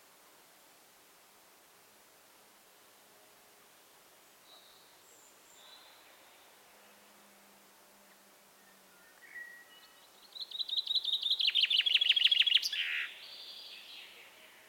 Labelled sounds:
Common Chaffinch (Fringilla coelebs)
- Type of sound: song